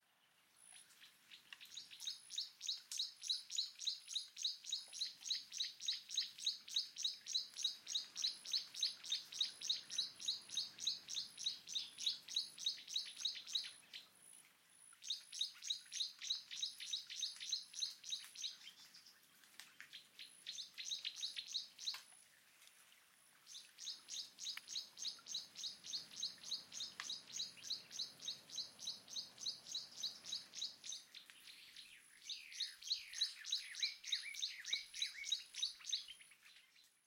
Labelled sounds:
Tawny-flanked Prinia (Prinia subflava)
- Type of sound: song
- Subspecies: melanorhyncha
- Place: Libassa Ecolodge, Margibi, Liberia
- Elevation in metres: 10
- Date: 2015-05-31 09:30